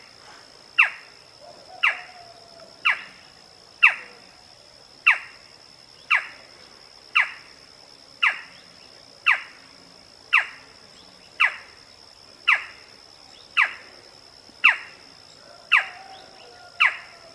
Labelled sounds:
Barred Forest Falcon (Micrastur ruficollis)